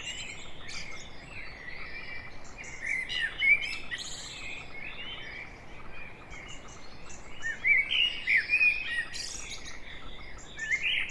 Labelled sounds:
Common Blackbird (Turdus merula)
- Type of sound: song